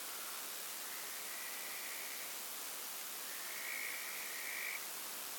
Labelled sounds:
Western Barn Owl (Tyto alba)
- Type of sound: nocturnal flight call
- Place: Great Britain (near North Leigh), Oxfordshire, England, United Kingdom
- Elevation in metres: 140
- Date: 2021-04-03 01:00
- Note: Two calls, bird flying over